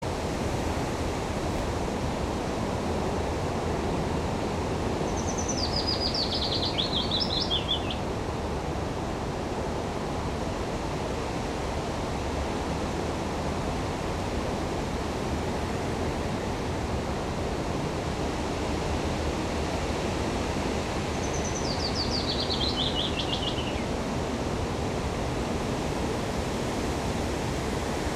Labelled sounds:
Willow Warbler (Phylloscopus trochilus)
- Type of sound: song
- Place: Cheboksary, Gorod Cheboksary, Chuvashia, Russian Federation
- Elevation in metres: 190
- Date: 2018-07-04 09:00